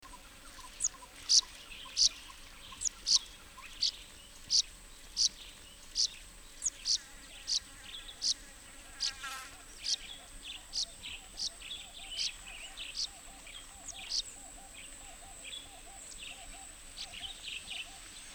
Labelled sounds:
Exclamatory Paradise Whydah (Vidua interjecta)
- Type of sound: song
- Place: Gambela, Dembidolo Road, Ethiopia
- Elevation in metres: 550
- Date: 2014-12-15 10:40
- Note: natural vocalization; song (or perhaps just calls?) during a display flight in which the bird flew from the top of a tree in a large circle, with fluttery wingbeats, to the top of another tree